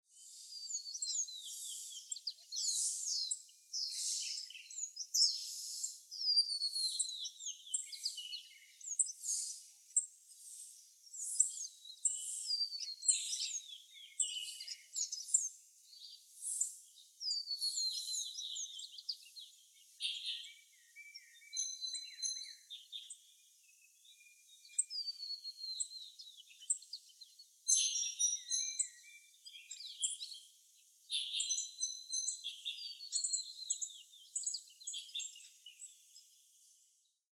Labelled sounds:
Yellow-browed Bunting (Emberiza chrysophrys)
- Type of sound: call
- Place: Tianlin Community, Shanghai, China
- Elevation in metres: 10
- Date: 2021-04-29 06:30